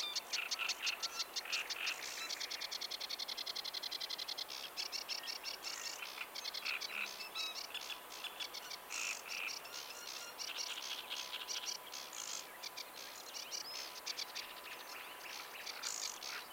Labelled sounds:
Sedge Warbler (Acrocephalus schoenobaenus)
- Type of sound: song